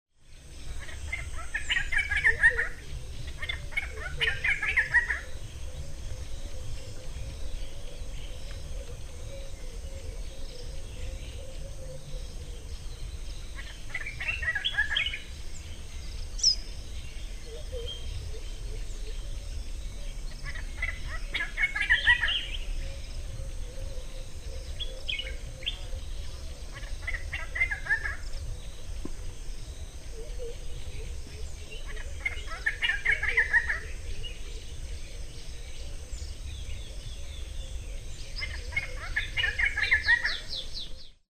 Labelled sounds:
Swamp Palm Bulbul (Thescelocichla leucopleura)